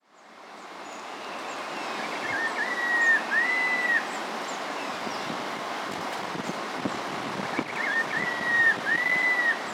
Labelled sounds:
Black-crowned Barwing (Actinodura sodangorum)
- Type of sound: call
- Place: Đắk Glei, Kon Tum province, Vietnam
- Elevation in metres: 1500
- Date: 2013-10-05 11:00